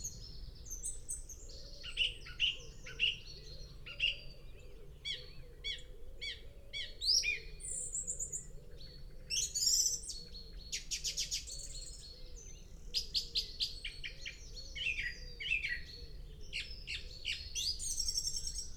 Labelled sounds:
Song Thrush (Turdus philomelos)
- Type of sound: song